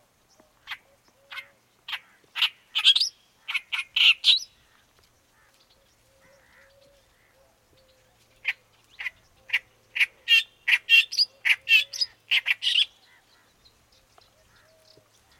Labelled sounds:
Clamorous Reed Warbler (Acrocephalus stentoreus)
- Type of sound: song